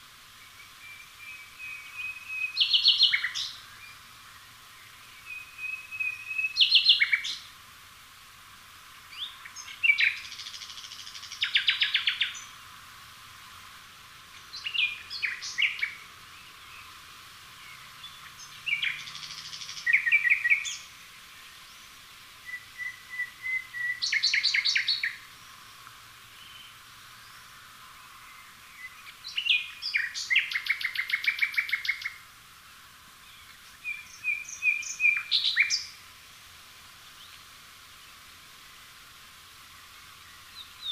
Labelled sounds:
Common Nightingale (Luscinia megarhynchos)
- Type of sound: song